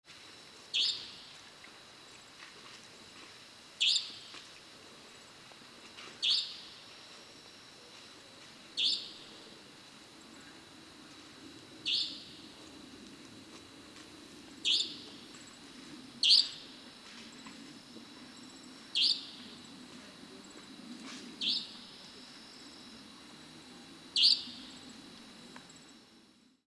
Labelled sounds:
Savanna Nightjar (Caprimulgus affinis)
- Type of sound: song
- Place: Tmat Boey, Preah Vihear Province, Cambodia
- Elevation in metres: 70
- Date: 2012-12-27 18:29